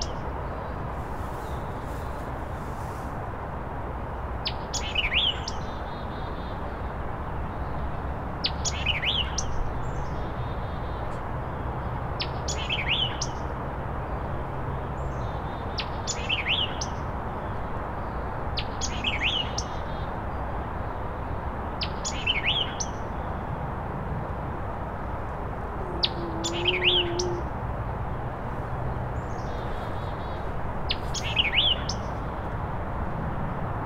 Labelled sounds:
White-eyed Vireo (Vireo griseus)
- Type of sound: song